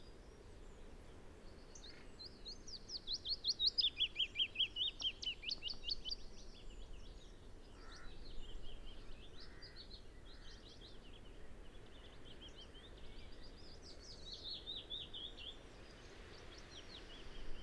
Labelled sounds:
Willow Warbler (Phylloscopus trochilus)
- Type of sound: song
- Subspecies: trochilus
- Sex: male
- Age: adult
- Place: Ryedale District, (near West Lutton), North Yorkshire, England, United Kingdom
- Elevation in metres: 100
- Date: 2022-04-16 06:50